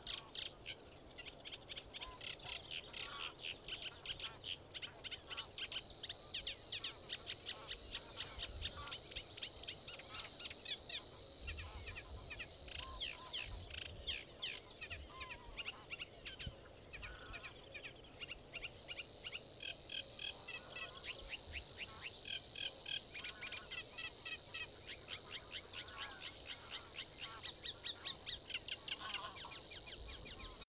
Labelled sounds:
Eurasian Reed Warbler (Acrocephalus scirpaceus)
- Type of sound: song